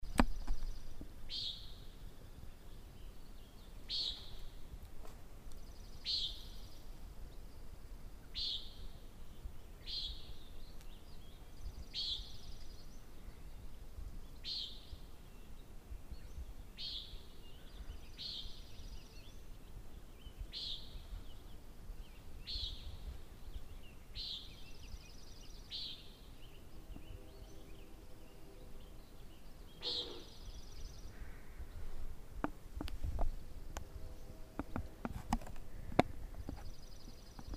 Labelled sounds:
Common Nighthawk (Chordeiles minor)
- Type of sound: calling in flight and power dive
- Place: Harvey Valley, Lassen County, California., United States
- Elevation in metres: 1250
- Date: 2010-06-14 09:30
- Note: Habitat: Aspen, Jeffry Pine, sage